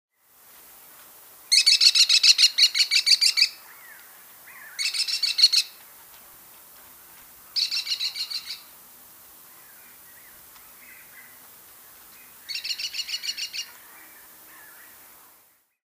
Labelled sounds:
American Kestrel (Falco sparverius)
- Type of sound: flight call
- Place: Big Laguna Lake, Cleveland National Forest (near Mount Laguna), San Diego County, California, United States
- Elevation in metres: 1600
- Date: 2018-11-07 10:01
- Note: I think it was diving on a Red-tailed Hawk in a tree